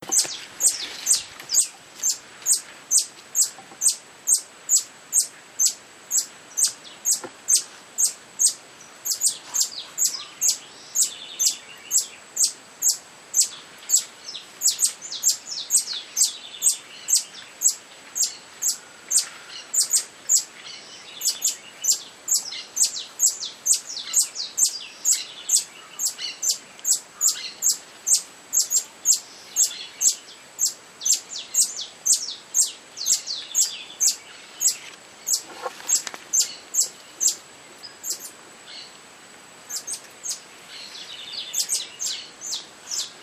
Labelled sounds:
Planalto Hermit (Phaethornis pretrei)
- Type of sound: song
- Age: adult
- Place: Monte Alegre, Comunidade Tinguizal Kalunga, Goiás, Brazil
- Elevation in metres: 460
- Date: 2023-03-24 15:55
- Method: in the hand